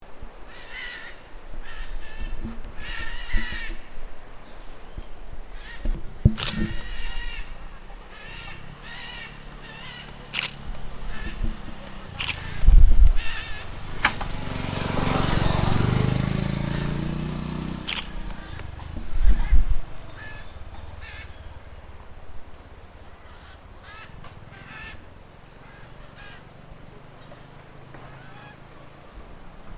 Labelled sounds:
Military Macaw (Ara militaris)
- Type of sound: song
- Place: Liborina, Antioquia, Colombia
- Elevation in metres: 440
- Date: 2017-06-19 08:00
- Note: A flock flying over the cauca river about 40 in three sub groups!!! just amazing...I dont have more words. Recording distance was prob 20 meters